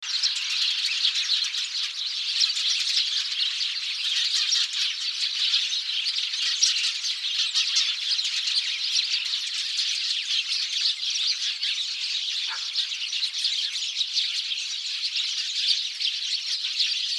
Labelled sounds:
Eurasian Tree Sparrow (Passer montanus)
- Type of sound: song
- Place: Hagenheim (hofstetten), Landsberg am Lech, Oberbayern, Bayern, Germany
- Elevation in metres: 700
- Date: 2012-11-01 15:16
- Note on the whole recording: a big group of Tree Sparrows, sitting in blackthorn bushes, singing together in the november sun. Recorded very near to my microphone